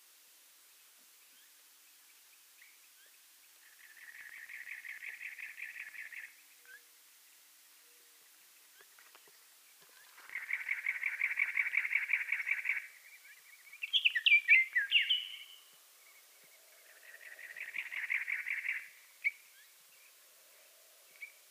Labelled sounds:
Scott's Oriole (Icterus parisorum)